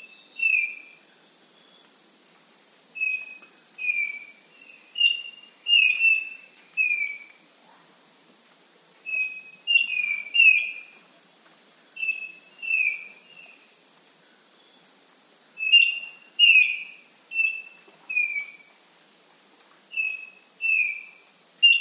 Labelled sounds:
Chestnut-backed Antbird (Poliocrania exsul)
- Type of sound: song